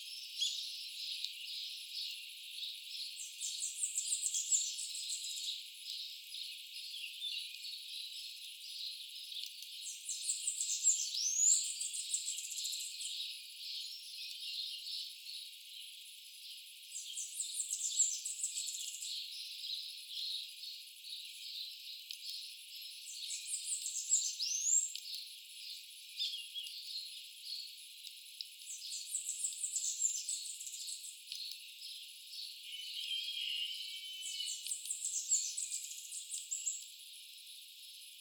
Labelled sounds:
Bananaquit (Coereba flaveola)
- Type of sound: song